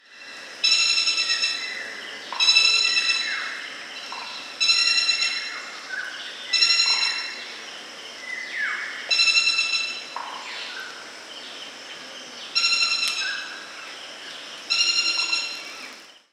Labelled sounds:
Greater Flameback (Chrysocolaptes guttacristatus)
- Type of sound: call
- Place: Chitwan National Park, Narayani, Central Region, Nepal
- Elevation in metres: 190
- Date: 2012-03-30 08:30